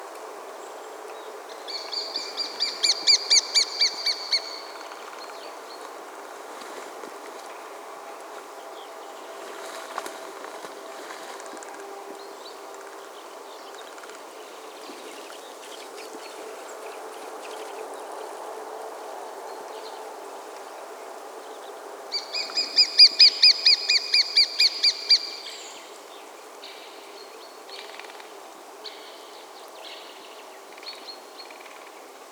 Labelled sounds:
Lesser Spotted Woodpecker (Dryobates minor)
- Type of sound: song
- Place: Włodawa (near Wlodawa), włodawski, lubelskie, Poland
- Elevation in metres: 170
- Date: 2019-03-20 09:00